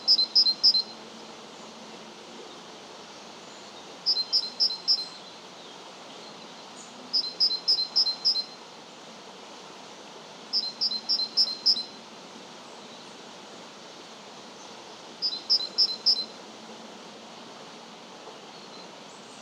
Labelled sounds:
Great Tit (Parus major)
- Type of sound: song